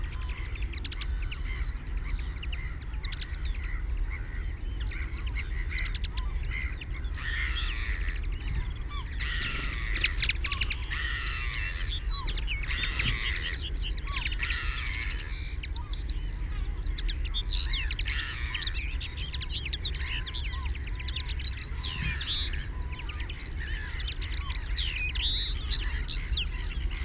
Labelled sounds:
Common Linnet (Linaria cannabina)
- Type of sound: call, flight call, song
- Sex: female, male
- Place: Suffolk Coastal District, Suffolk, England, United Kingdom
- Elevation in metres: 0
- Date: 2005-04-29 07:53
- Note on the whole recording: Linnet song and call soundscape ... RSPB Havergate Island ... accommodation huts ... not filtered ... parabolic ... linnet colony ... background noise ... time edited